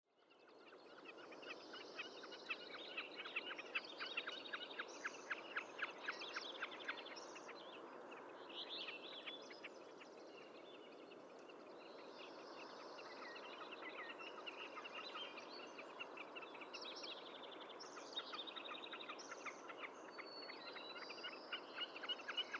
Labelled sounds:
Wilson's Snipe (Gallinago delicata)
- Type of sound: song
- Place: Eagle River Nature Center, Anchorage, Alaska, United States
- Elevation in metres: 150
- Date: 2017-06-19 07:40